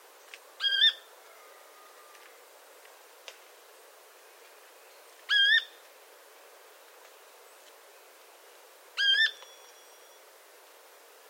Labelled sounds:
Rufous Spinetail (Synallaxis unirufa)
- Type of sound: call
- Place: Paty Trail, Huanuco dept., Peru
- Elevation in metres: 1800
- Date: 2015-06-10 08:30